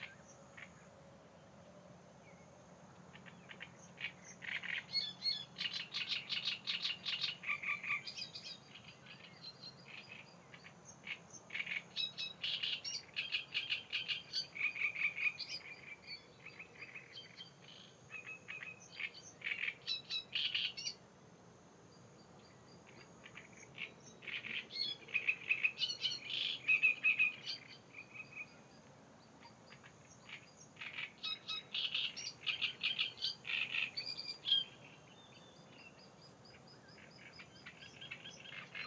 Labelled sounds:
Great Reed Warbler (Acrocephalus arundinaceus)
- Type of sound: song